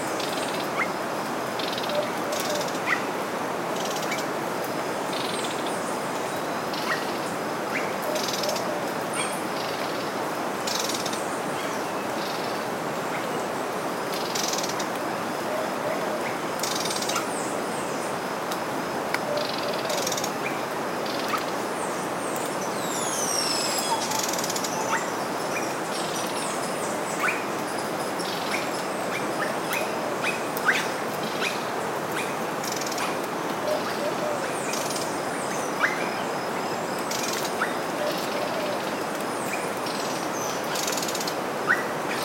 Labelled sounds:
White-breasted Wood Wren (Henicorhina leucosticta)
- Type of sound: trill